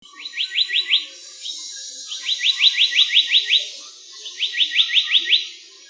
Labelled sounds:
Black-naped Monarch (Hypothymis azurea)
- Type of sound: call
- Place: Tambdi Surla, Bhagwan Mahaveer Wildlife Sanctuary, Goa, India
- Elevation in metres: 190
- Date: 2009-05-05 06:50